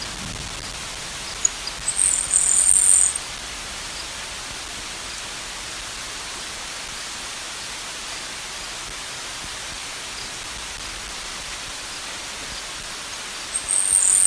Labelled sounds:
Grasshopper Sparrow (Ammodramus savannarum)
- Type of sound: song
- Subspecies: perpallidus
- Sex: male
- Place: Bonito Praire, near Rt. 71 and east of East Bonito Prairie Tank, White Mountain Apache Reservation, Apache County, Arizona, United States
- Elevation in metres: 1800
- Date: 2017-07-23 10:30